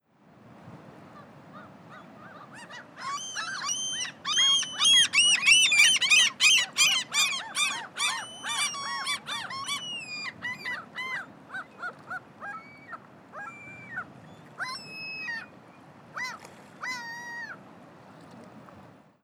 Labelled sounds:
Common Gull (Larus canus)
- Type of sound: call
- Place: Lövöbådan, Västerbottens län, Sweden
- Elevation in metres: 0
- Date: 2019-05-10 07:00